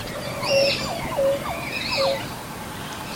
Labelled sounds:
Pheasant-tailed Jacana (Hydrophasianus chirurgus)
- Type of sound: song
- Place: Yala National Park, Buttuwa, Southern Province., Sri Lanka
- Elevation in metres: 10
- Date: 2014-12-14 16:00
- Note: Distant birds on a small lake